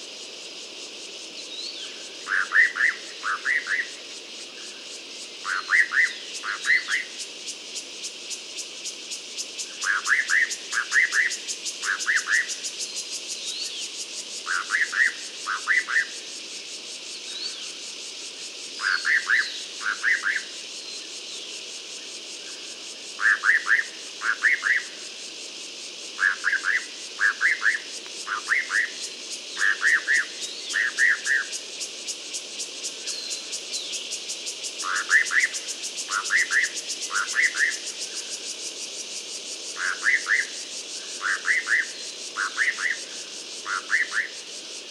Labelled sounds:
Taiwan Scimitar Babbler (Pomatorhinus musicus)
- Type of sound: call